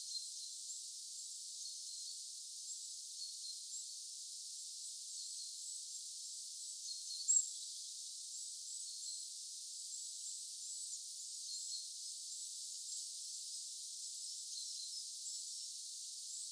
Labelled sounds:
Goldcrest (Regulus regulus)
- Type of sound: call